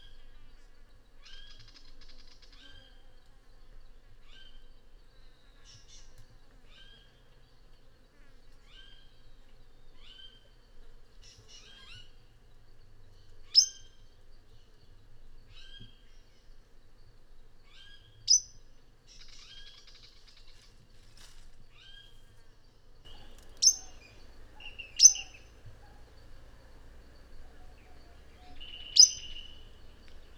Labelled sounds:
Arafura Fantail (Rhipidura dryas)
- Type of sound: call
- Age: adult
- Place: Lansdowne, Katherine Municipality, Northern Territory, Australia
- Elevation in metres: 120
- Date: 2022-08-24 12:30
- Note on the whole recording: Recorded in gallery forest, bird actively sallying and creeping along branches for insects